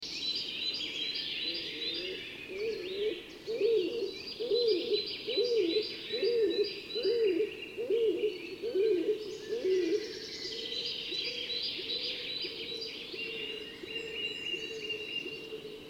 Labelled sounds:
Stock Dove (Columba oenas)
- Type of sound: Song
- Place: Munkängarna, Kinnekulle, Västergötland, Sweden
- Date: 2012-05-01 09:33
- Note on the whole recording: Song from different birds